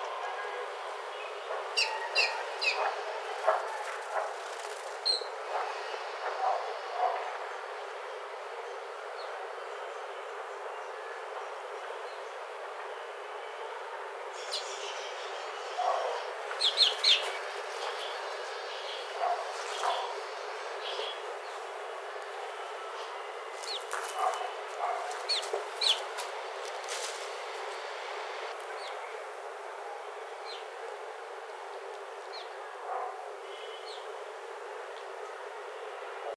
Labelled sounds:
Chestnut-collared Swallow (Petrochelidon rufocollaris)